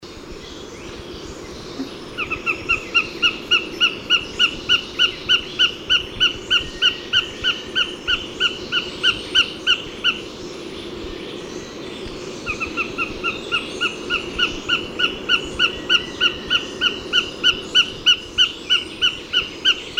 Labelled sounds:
Choco Tapaculo (Scytalopus chocoensis)
- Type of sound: song
- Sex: male
- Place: Esmeraldas: 7 km WNW Lita, Ecuador
- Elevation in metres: 775
- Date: 1992-08-21 06:10